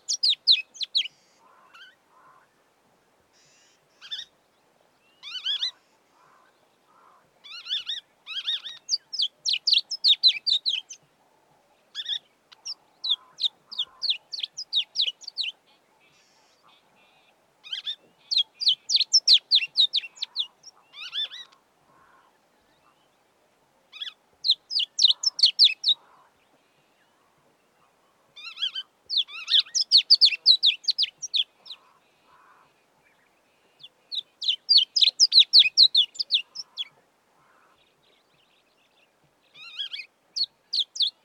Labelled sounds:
Cape Bunting (Emberiza capensis)
- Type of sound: song